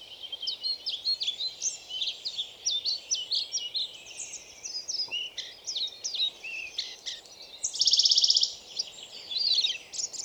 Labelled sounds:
European Pied Flycatcher (Ficedula hypoleuca)
- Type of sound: subsong